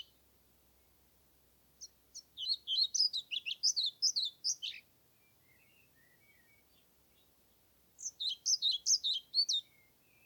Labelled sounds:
European Pied Flycatcher (Ficedula hypoleuca)
- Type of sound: song